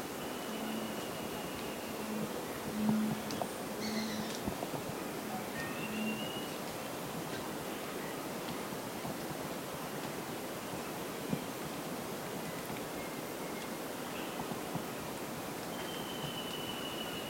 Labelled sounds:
Red-ruffed Fruitcrow (Pyroderus scutatus)
- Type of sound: song